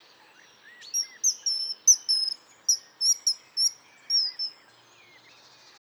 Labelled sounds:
Common Kingfisher (Alcedo atthis)
- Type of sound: call
- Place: Wheldrake Ings NR, York, England, United Kingdom
- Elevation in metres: 10
- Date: 2023-04-17 07:30